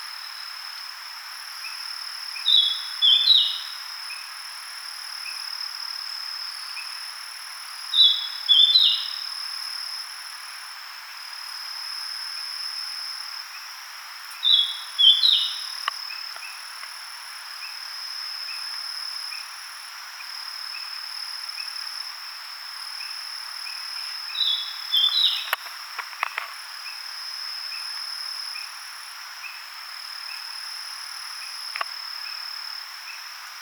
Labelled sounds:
Neumann's Warbler (Urosphena neumanni)
- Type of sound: call